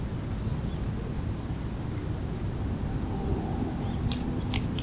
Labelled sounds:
Hawfinch (Coccothraustes coccothraustes)
- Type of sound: flight call
- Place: Tessenderlo, Limburg, Vlaanderen, Belgium
- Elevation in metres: 30
- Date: 2017-10-13 08:15